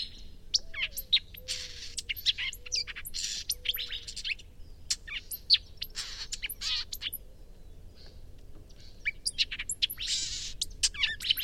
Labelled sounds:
White-eyed Vireo (Vireo griseus)
- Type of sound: song